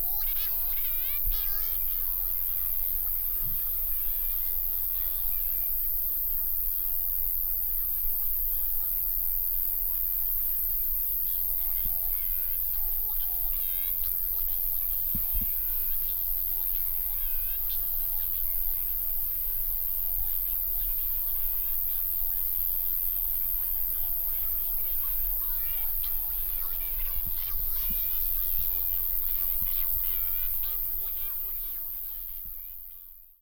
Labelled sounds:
Cory's Shearwater (Calonectris borealis)
- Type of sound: flight call